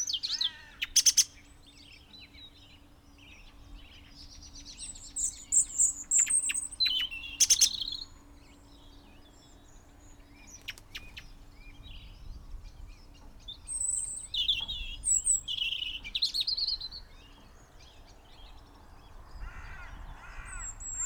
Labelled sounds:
European Robin (Erithacus rubecula)
- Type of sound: song